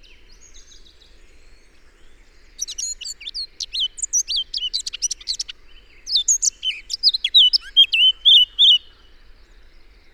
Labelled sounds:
Eurasian Blackcap (Sylvia atricapilla)
- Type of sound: song